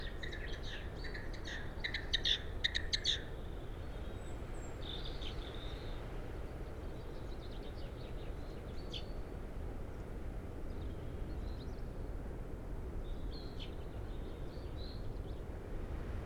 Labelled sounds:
Red-legged Partridge (Alectoris rufa)
- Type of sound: call
- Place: Ryedale District (near West Lutton), North Yorkshire, England, United Kingdom
- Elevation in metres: 100
- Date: 2015-02-23 07:28